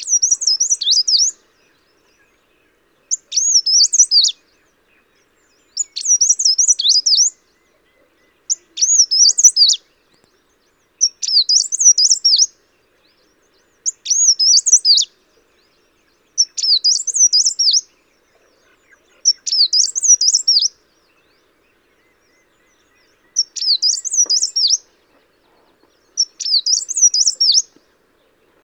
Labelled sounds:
Grey-hooded Warbler (Phylloscopus xanthoschistos)
- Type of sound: song